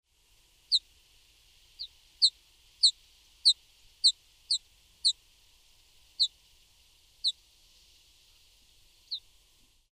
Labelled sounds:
Lapland Longspur (Calcarius lapponicus)
- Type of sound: flight call
- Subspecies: lapponicus
- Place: Gmina Dąbrówka (near Dąbrówka), wołomiński, mazowieckie, Poland
- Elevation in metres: 90
- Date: 2017-02-02 15:00
- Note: Flyin over bird from the flock of wintering four birds PS. Recording was possible because kindness Mrs Ewa Szczepankiewicz